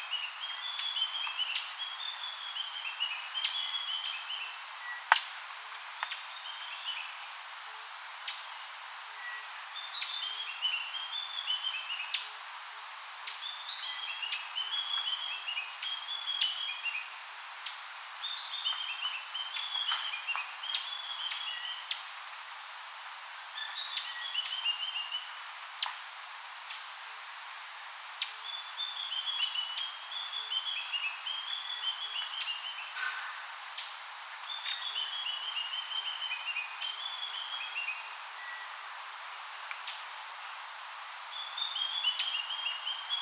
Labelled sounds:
Sharpe's Akalat (Sheppardia sharpei)
- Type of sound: song